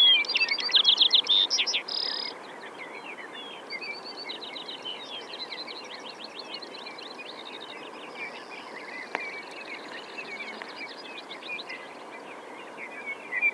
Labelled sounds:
Vesper Sparrow (Pooecetes gramineus)
- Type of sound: song